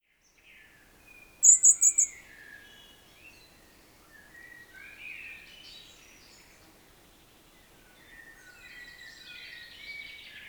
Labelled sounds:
Goldcrest (Regulus regulus)
- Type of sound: call
- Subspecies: azoricus
- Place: Azores, Portugal
- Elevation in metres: 550
- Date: 2015-07-05 19:00
- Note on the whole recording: An adult catching insects in an oak tree